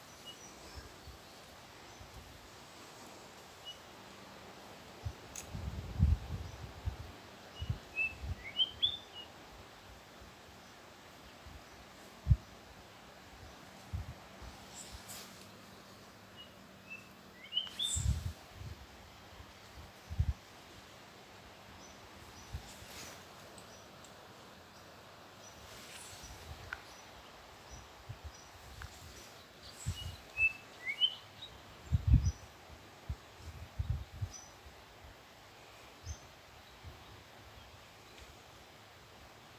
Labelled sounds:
Grey Whistler (Pachycephala simplex)
- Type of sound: call, song
- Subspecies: simplex
- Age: adult
- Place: Lee Point, Darwin Municipality, Northern Territory, Australia
- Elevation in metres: 10
- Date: 2023-07-22 09:36
- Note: song phrases weakly given